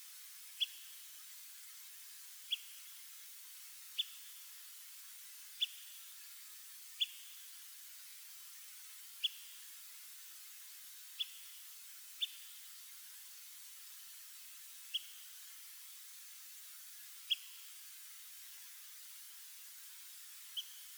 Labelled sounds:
Hammond's Flycatcher (Empidonax hammondii)
- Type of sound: call